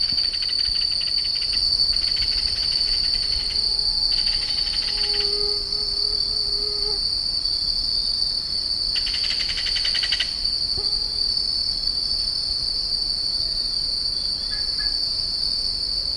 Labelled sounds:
Ringed Kingfisher (Megaceryle torquata)
- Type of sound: flight call
- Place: Pilcomayo, Formosa, Argentina
- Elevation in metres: 80
- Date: 2018-04-18 07:30